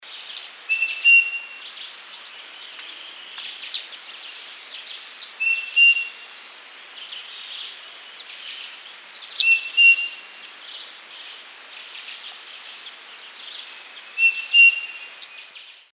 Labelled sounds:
Striped Cuckoo (Tapera naevia)
- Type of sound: song
- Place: Ubatuba, SP. Corcovado, Brazil
- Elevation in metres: 40
- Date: 1994-10-09 08:30
- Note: Cleared area near humid forest